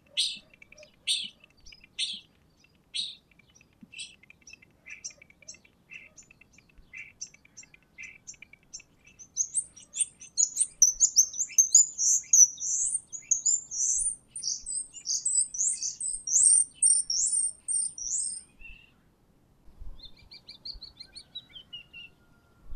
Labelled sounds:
Common Starling (Sturnus vulgaris)
- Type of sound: song